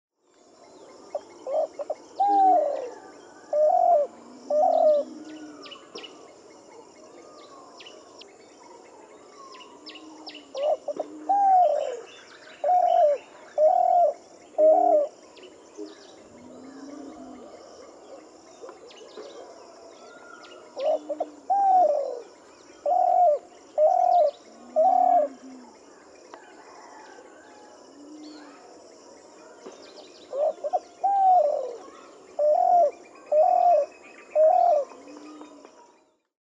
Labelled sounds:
Spotted Dove (Spilopelia chinensis)
- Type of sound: song
- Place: Tissamaharama area, Sri Lanka
- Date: 2016-03-28 7:00